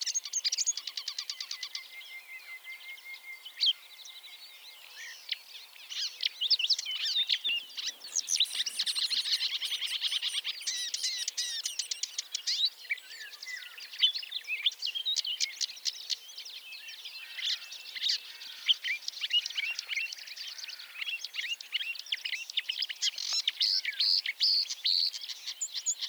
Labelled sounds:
Marsh Warbler (Acrocephalus palustris)